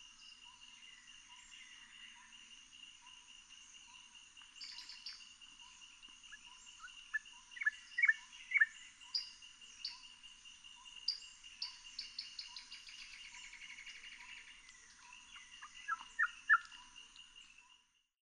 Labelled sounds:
Western Nicator (Nicator chloris)
- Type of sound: song